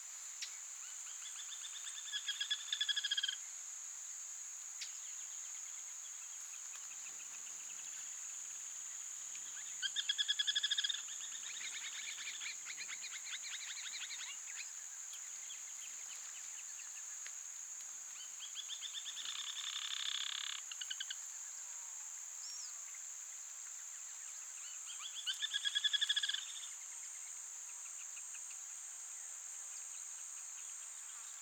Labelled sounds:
Cinereous-breasted Spinetail (Synallaxis hypospodia)